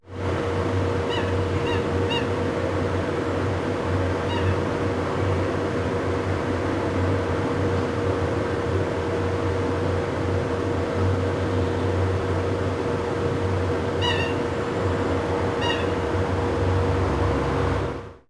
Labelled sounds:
Eurasian Coot (Fulica atra)
- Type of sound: flight call, nocturnal flight call
- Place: Castelnau-le-Lez, Hérault, Occitanie, France
- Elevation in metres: 40
- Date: 2020-04-27 01:18